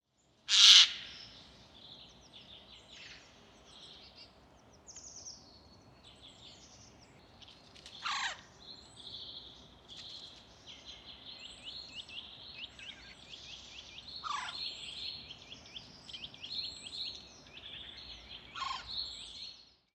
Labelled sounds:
Eurasian Jay (Garrulus glandarius)
- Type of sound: call
- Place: Bådahällan, Umeå Municipality, Västerbotten County, Sweden
- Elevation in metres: 0
- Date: 2023-02-14 08:00